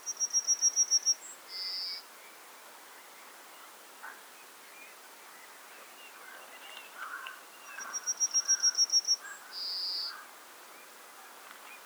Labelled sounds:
Yellowhammer (Emberiza citrinella)
- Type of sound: song